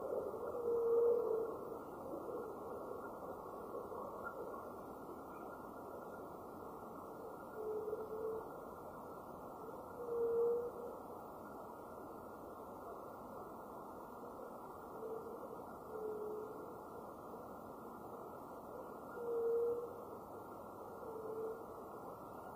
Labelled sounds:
White-tipped Dove (Leptotila verreauxi)
- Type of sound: song
- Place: Jaboticabal, São Paulo, Brazil
- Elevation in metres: 600
- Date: 2022-08-21 09:44